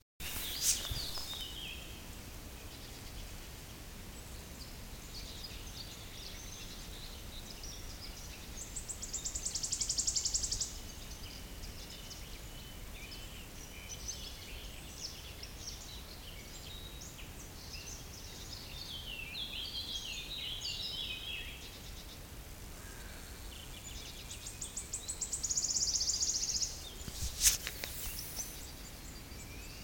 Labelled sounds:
Wood Warbler (Phylloscopus sibilatrix)
- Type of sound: song
- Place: Dosolo, Provincia di Mantova, Lombardia, Italy
- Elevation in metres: 20
- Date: 2019-04-17 09:00